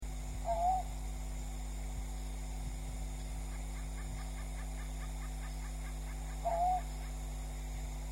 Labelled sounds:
Turquoise-browed Motmot (Eumomota superciliosa)
- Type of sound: ? song
- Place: Costa Rica